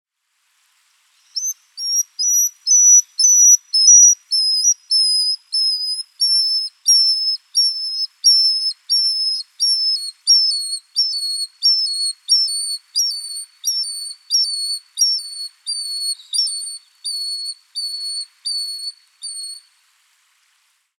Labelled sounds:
Beach Stone-curlew (Esacus magnirostris)
- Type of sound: call
- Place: Boonooroo, Fraser Coast Regional, Queensland, Australia
- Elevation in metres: 0
- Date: 2022-02-20 08:30